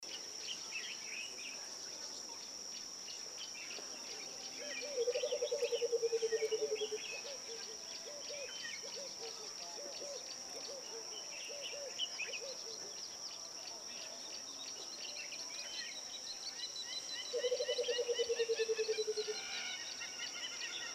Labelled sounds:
White-browed Coucal (Centropus superciliosus)
- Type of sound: call
- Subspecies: loandae
- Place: Botanical Gardens Entebbe, West Mengo District, Uganda
- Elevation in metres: 1134
- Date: 2010-06-16 9:32